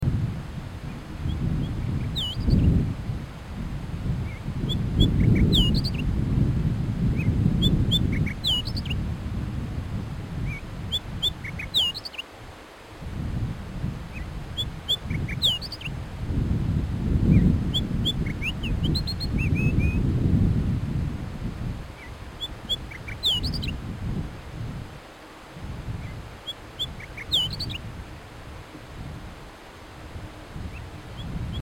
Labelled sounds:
Rufous Fieldwren (Calamanthus campestris)
- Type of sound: song
- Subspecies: winiam
- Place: Lake Tyrrell, Buloke Shire, Victoria, Australia
- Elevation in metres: 40
- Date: 2016-08-12 16:00
- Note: A bird calling from the top of a bush